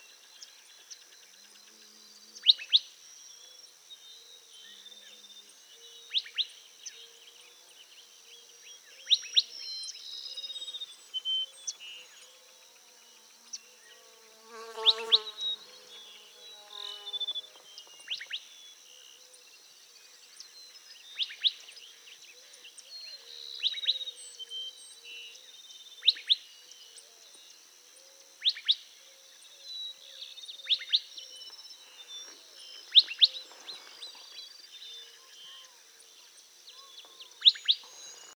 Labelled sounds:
Curve-billed Thrasher (Toxostoma curvirostre)
- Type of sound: call